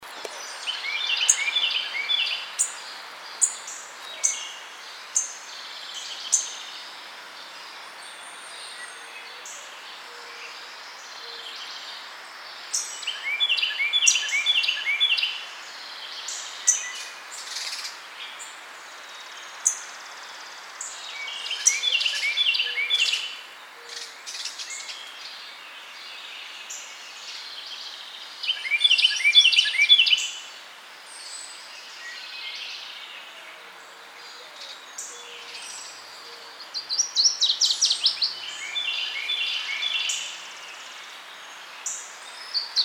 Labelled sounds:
Northern Waterthrush (Parkesia noveboracensis)
- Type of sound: call, song
- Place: W Lancaster, Lancaster Co., Pennsylvania, United States
- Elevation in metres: 90
- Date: 2013-05-20 11:30
- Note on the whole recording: Response to playback from a migrant (same as in XC134269) that was originally across a creek, but then flew in to sing and call, then flew back across creek to forage on bank